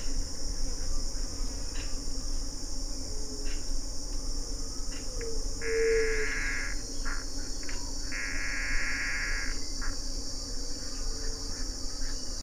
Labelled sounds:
Mato Grosso Antbird (Cercomacra melanaria)
- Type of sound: song